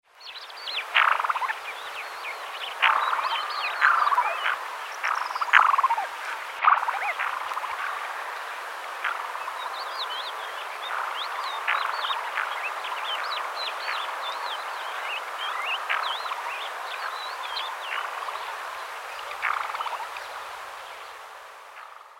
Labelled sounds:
Black-bellied Sandgrouse (Pterocles orientalis)
- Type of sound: song
- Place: Almeria, Spain
- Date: 2004-02-14